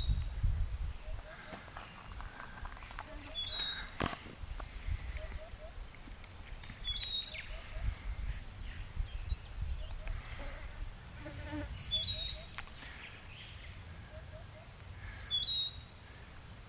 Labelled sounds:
Rufous-naped Lark (Mirafra africana)
- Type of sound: call